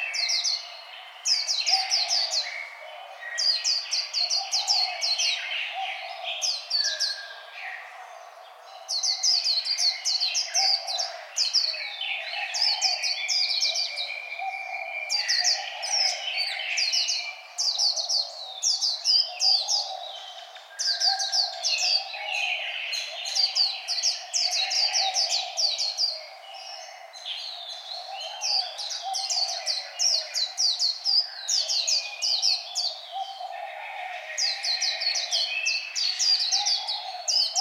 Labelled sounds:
Swinhoe's White-eye (Zosterops simplex)
- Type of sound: dawn song